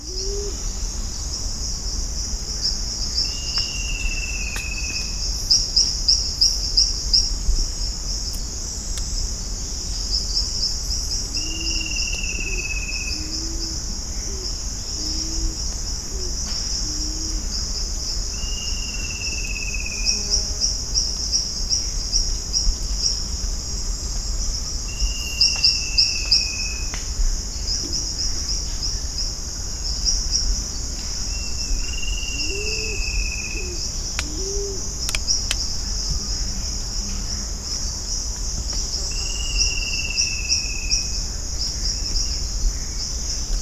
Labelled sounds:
Trilling Gnatwren (Ramphocaenus melanurus)
- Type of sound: song
- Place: Puesto Militar de Abuna, Pando, BO, Bolivia
- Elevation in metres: 150
- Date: 2005-11-07 06:32
- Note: track T333. Habitat: Secondary, disturbed riverine forest. Weather: Overcast. Perch height: 20m. Distance to observer: 20m. Id-ed by: Voice; not seen. Sex of main vocalizer: ?. Number vocalizing: 1